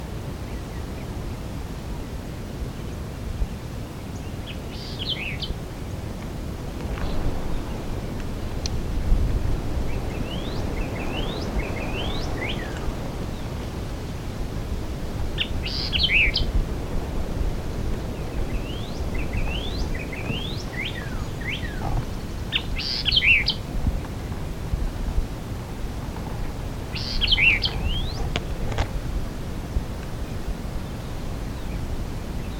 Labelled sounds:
White-eyed Vireo (Vireo griseus)
- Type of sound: song
- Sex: male
- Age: adult
- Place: Brownsville, Cameron County, Texas, United States
- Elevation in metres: 0
- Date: 1999-04-11 09:30
- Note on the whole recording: Second part of male WEVI (XC742521)